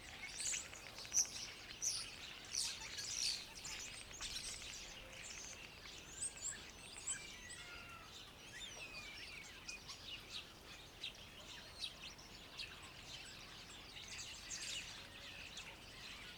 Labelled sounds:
Common Starling (Sturnus vulgaris)
- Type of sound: call